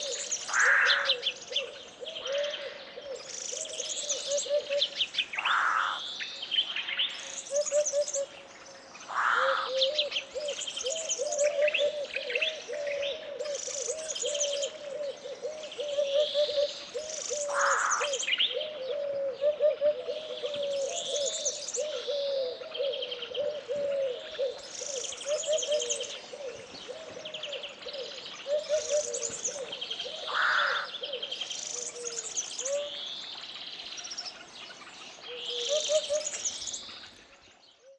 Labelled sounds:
Eurasian Hoopoe (Upupa epops)
- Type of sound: call, song
- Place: Mazzouna, Sidi Bou Zid, Tunisia
- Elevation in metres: 120
- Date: 2016-02-12 07:00
- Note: High-pass filter (250Hz, 6dB) and Low-pass filter (2750Hz, 12dB)